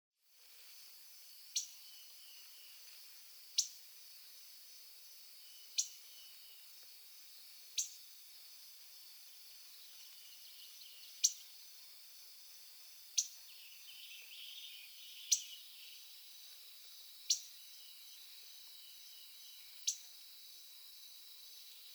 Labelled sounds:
Varied Bunting (Passerina versicolor)
- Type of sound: call
- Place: Proctor parking and trailhead, Madera Canyon, Arizona, United States
- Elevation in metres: 1300
- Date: 2012-07-23 19:40
- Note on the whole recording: calling as it was getting dark